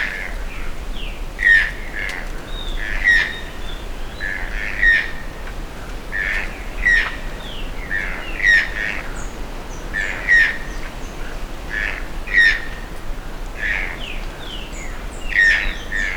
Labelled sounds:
Channel-billed Toucan (Ramphastos vitellinus)
- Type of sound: song